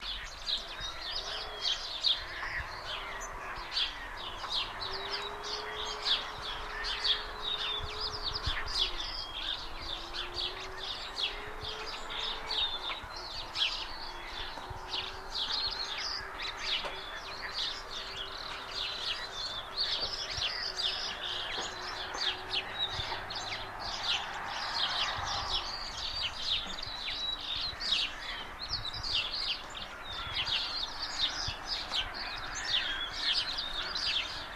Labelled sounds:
House Sparrow (Passer domesticus)